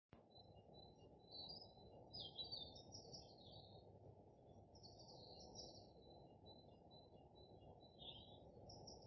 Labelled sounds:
European Robin (Erithacus rubecula)
- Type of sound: song
- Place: Great Britain (near Loughborough), Leicestershire, England, United Kingdom
- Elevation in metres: 40
- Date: 2018-04-19 10:30